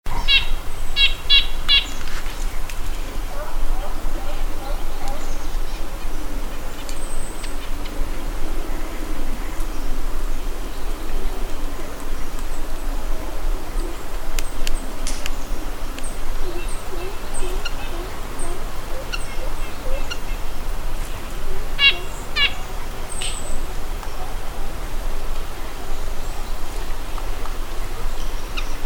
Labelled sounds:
Red-breasted Nuthatch (Sitta canadensis)
- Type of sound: call
- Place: Rocky Point Bird Observatory, Metchosin, Vancouver Island, BC, Canada
- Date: 2012-08-24 11:21
- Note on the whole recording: last series of notes were given in flight Recorded on a Marantz PMD661 recorder using a Sennheiser ME66 microphone